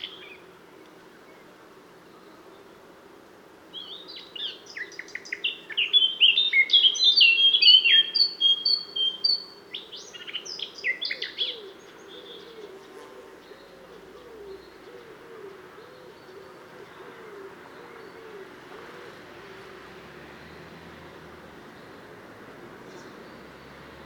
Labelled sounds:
Eurasian Blackcap (Sylvia atricapilla)